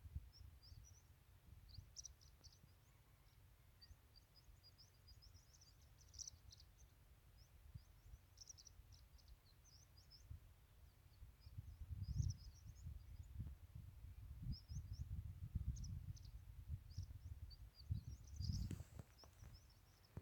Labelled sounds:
Horned Lark (Eremophila alpestris)